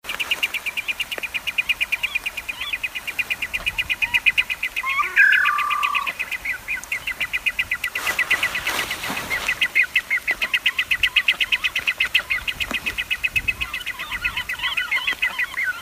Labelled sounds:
Flying Steamer Duck (Tachyeres patachonicus)
- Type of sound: alarm call, call
- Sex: female, male
- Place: Río Chico, Santa Cruz, Argentina
- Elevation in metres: 1000
- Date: 2017-01-21 13:00
- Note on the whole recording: Family group with 6 juveniles, male doing most of the calling and clearly alarming at my presence. At around 0:50, adult female makes a weird, croaky, 'door-hinge' type call. All birds about 50ft away and slowly moving away from me. Amplified and high pass filter with Audacity